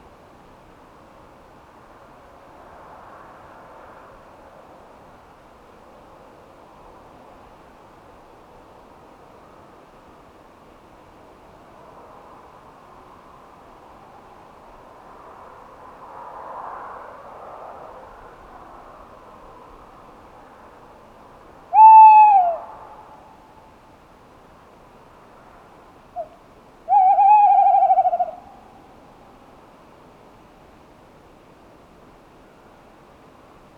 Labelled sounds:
Tawny Owl (Strix aluco)
- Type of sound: song